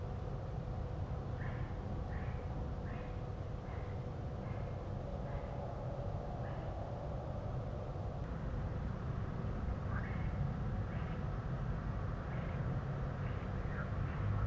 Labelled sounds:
Tawny Owl (Strix aluco)
- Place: Bodegraven, Bodegraven-Reeuwijk, Zuid-Holland, Netherlands
- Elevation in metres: 0
- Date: 2020-07-15 00:35